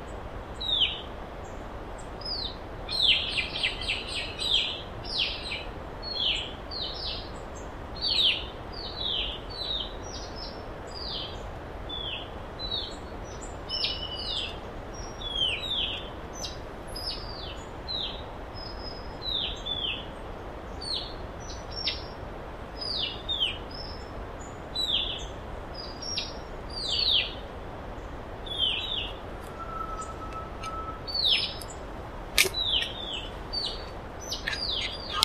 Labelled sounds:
White-capped Tanager (Sericossypha albocristata)